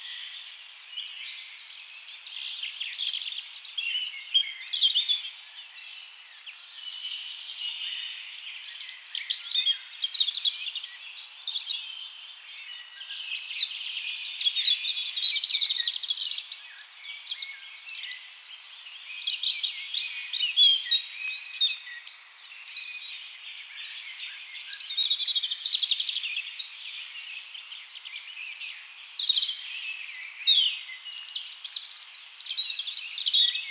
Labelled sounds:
European Robin (Erithacus rubecula)
- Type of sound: song